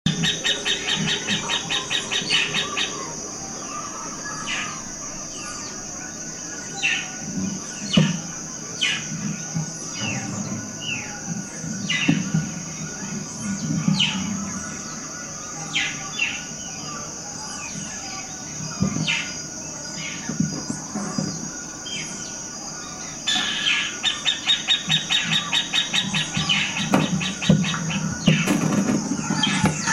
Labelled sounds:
Burrowing Owl (Athene cunicularia)
- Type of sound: call
- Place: Puerto Lopez, Rio Humea (meta), Colombia
- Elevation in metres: 100
- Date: 2010-10-11 18:10